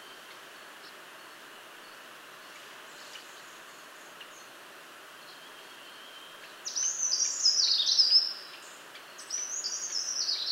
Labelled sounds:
Scaly-breasted Cupwing (Pnoepyga albiventer)
- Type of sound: song